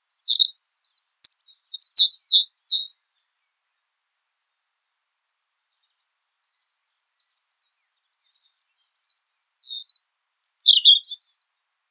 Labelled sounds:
European Robin (Erithacus rubecula)
- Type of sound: song